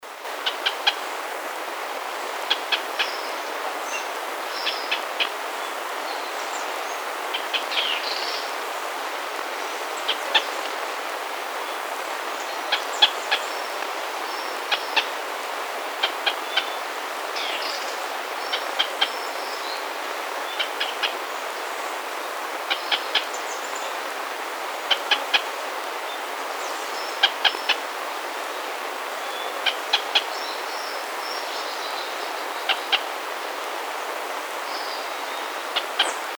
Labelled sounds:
Pinto's Spinetail (Synallaxis infuscata)
- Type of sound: song
- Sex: male
- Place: Quebrangulo, Alagoas, Brazil
- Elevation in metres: 360